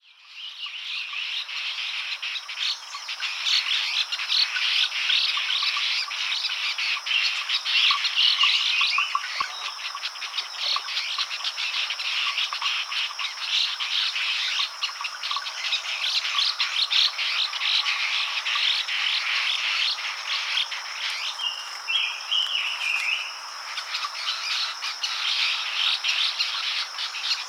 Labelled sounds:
Blue-winged Minla (Actinodura cyanouroptera)
- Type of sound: call
- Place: Doi Pha Tang, Doi Inthanon National Park, Thailand
- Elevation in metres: 1500
- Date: 2014-07-10 09:45
- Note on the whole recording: Flock of approximately ten individuals foraging among larger trees scattered in hillside scrub